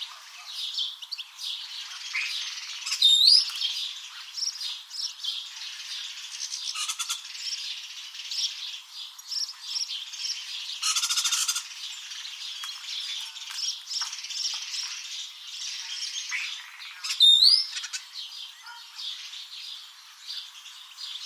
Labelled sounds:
Spotless Starling (Sturnus unicolor)
- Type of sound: song